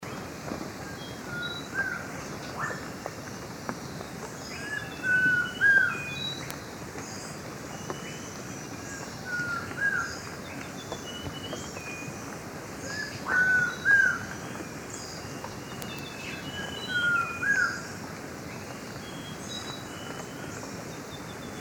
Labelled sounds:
Chestnut-crowned Antpitta (Grallaria ruficapilla)
- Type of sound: song
- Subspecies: ruficapilla
- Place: Pichincha: Tandayapa ridge 3 km SSW Tandayapa, Ecuador
- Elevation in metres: 2250
- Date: 1997-03-25